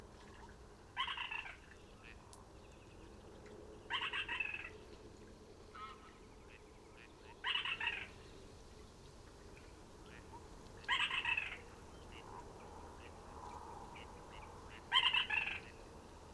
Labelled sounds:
Little Crake (Zapornia parva)
- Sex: female
- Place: Hammarlotten, Ekerö Municipality, Stockholms län, Sweden
- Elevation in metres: 0
- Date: 2020-05-18 23:00
- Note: Out of the total 15 minutes of recording this part was extracted because as low trafic-noice as possible. Only other modification was applying a high pass filer from 600Hz to further reduce noice